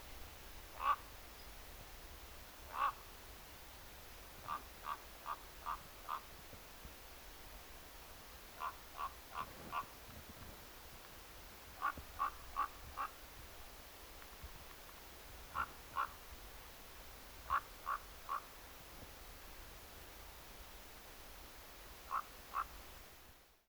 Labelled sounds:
Northern Raven (Corvus corax)
- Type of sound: call, flight call
- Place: La Moraña (near Moraleja de Matacabras), Ávila, Castilla y León, Spain
- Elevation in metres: 800
- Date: 2021-01-05 17:00